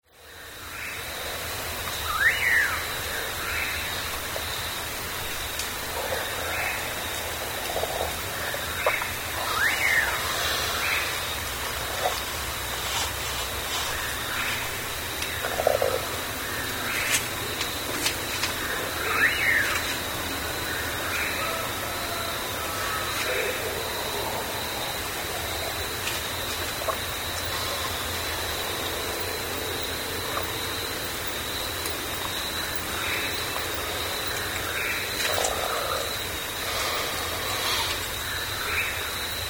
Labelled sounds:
Pauraque (Nyctidromus albicollis)
- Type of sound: song
- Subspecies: yucatanensis
- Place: las cumbres, Guatemala
- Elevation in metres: 1700
- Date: 2011-02-11 05:00
- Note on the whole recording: Pine-oak woodland. Residential